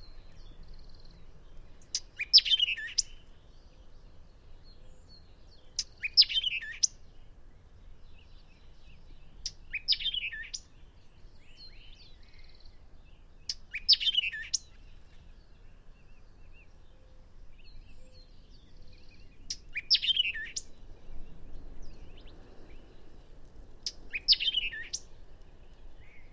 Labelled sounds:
White-eyed Vireo (Vireo griseus)
- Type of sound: song